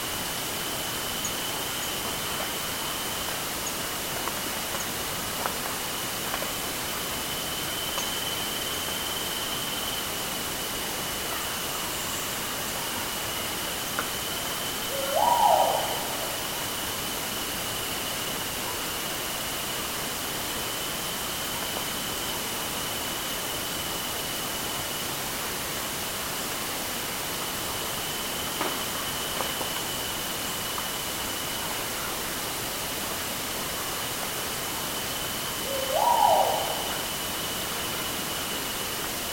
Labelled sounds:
African Wood Owl (Strix woodfordii)
- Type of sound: call